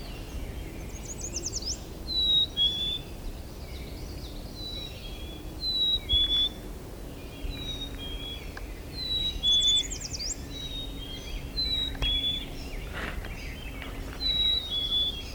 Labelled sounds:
Black-capped Chickadee (Poecile atricapillus)